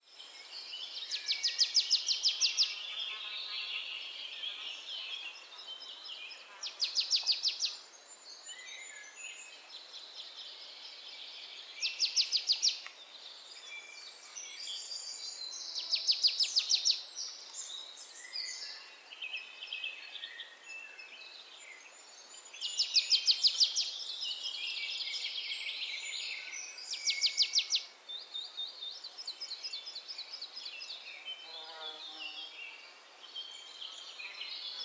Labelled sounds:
Marsh Tit (Poecile palustris)
- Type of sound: song
- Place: Noteć Forest, Greater Poland Voivodeship, Poland
- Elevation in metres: 70
- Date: 2022-06-07 9:30